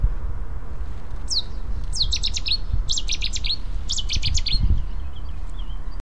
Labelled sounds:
Cetti's Warbler (Cettia cetti)
- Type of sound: song
- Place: Vlissingen, Vlissingen, Zeeland, Netherlands
- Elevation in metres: 0
- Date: 2014-04-28 14:30
- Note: Sung several times with an interval of at least 1 minute. The bird switched places a few times but was hard to find in the bushes